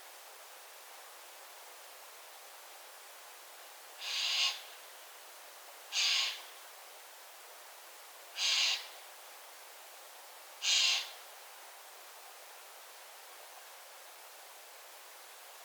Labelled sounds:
Eurasian Jay (Garrulus glandarius)
- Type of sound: call